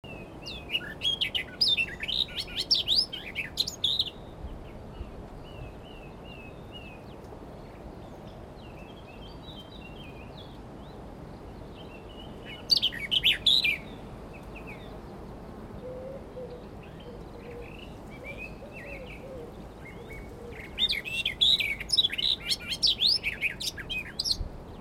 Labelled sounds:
Garden Warbler (Sylvia borin)
- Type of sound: song
- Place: Mykolaivs'kyi district, Lviv Oblast, Ukraine
- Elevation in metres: 340
- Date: 2017-05-17 19:00
- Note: leafy forest